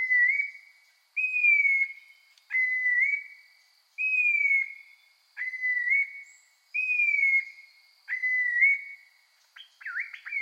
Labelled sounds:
Falcated Wren-Babbler (Ptilocichla falcata)
- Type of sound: song